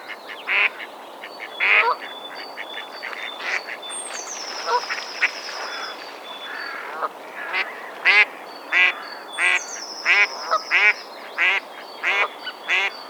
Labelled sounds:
Mallard (Anas platyrhynchos)
- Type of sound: call